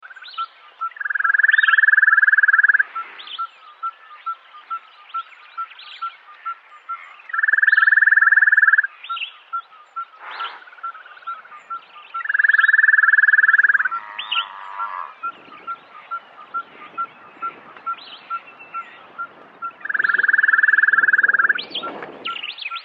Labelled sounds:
Olive Bushshrike (Chlorophoneus olivaceus)
- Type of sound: call
- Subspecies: olivaceus
- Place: Bathurst, South Africa
- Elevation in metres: 200
- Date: 2010-09-09 10:22